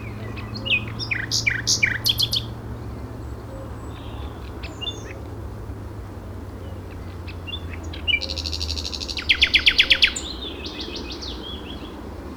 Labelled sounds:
Common Nightingale (Luscinia megarhynchos)
- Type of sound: song